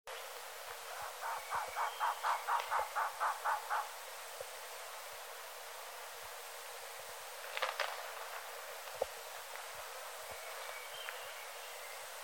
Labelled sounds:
Elegant Trogon (Trogon elegans)
- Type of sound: song
- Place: Cueva del Serpiente, Sierra Madre Occidental, Chihuahua, Mexico
- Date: 2006-07-16 11:00